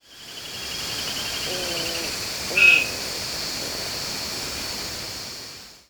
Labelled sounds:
Water Rail (Rallus aquaticus)
- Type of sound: call
- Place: Marjal dels Moros (Sagunt), Valencia, Comunidad Valenciana, Spain
- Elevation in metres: 0
- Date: 2020-06-30 12:35